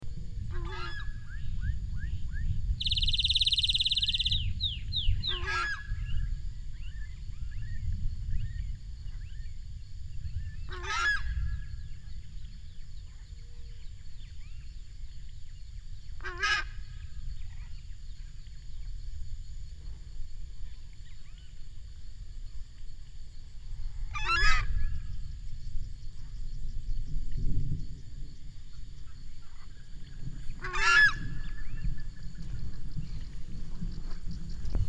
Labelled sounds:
Southern Screamer (Chauna torquata)
- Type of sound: call
- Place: Barba Azul Nature Reserve, Beni, Bolivia
- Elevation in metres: 150
- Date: 2021-11-16 15:42